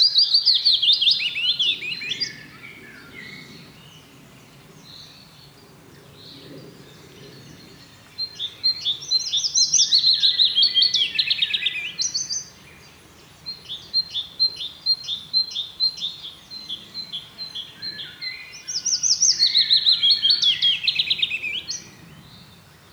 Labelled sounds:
Willow Warbler (Phylloscopus trochilus)
- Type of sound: song